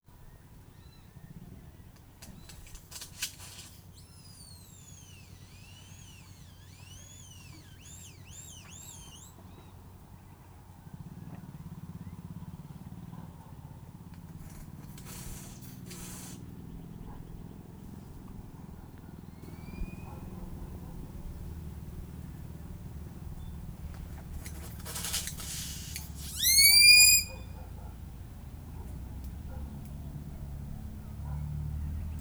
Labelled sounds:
Great-tailed Grackle (Quiscalus mexicanus)
- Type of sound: call, song
- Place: Localidad Reserva Estatal El Palmar--Santuario de los Flamencos, Mexico
- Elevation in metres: 0
- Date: 2024-02-10 08:30